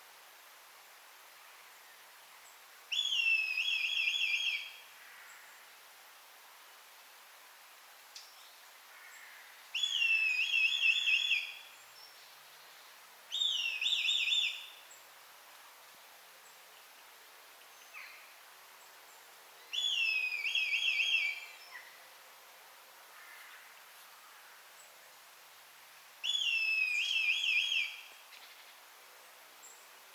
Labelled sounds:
Red Kite (Milvus milvus)
- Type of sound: call
- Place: Winkworth Arboretum, Surrey, England, United Kingdom
- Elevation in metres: 70
- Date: 2020-07-29 07:35